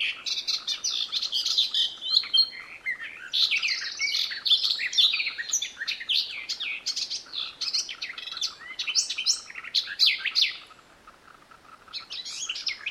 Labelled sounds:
Garden Warbler (Sylvia borin)
- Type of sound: song